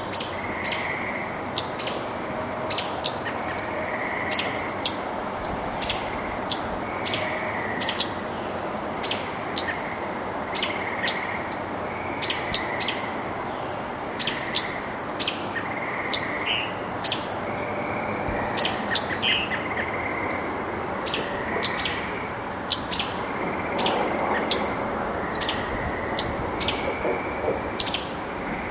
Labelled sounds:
Scarlet Tanager (Piranga olivacea)
- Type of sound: call